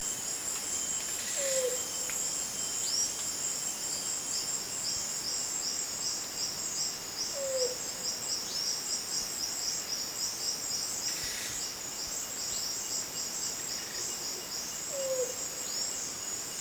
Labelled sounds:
Zigzag Heron (Zebrilus undulatus)
- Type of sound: call
- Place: Shiripuno Lodge & Shiripuno Research Center, Ecuador
- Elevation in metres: 230
- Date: 2014-04-16 10:00